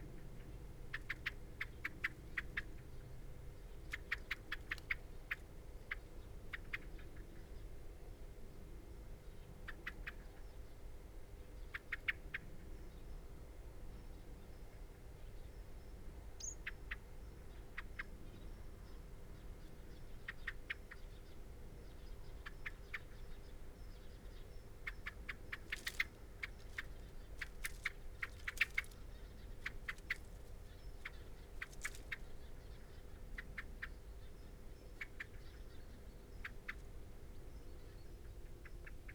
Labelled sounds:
Common Blackbird (Turdus merula)